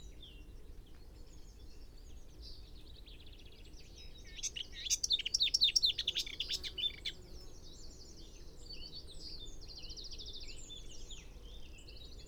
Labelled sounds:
Lesser Whitethroat (Curruca curruca)
- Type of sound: song